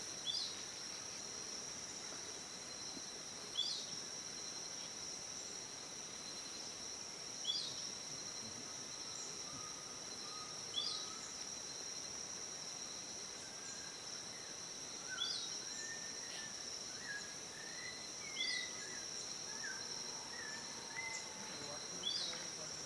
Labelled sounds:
Piratic Flycatcher (Legatus leucophaius)
- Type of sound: song
- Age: adult
- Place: Fazenda São Miguel, Itajá, Goiás, Brazil
- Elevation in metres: 550
- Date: 2024-01-18 6:03
- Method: in the hand